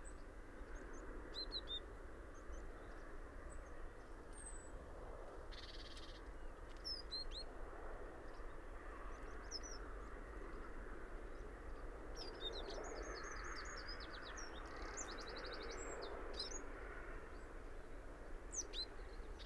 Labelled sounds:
Great Tit (Parus major)
- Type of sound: call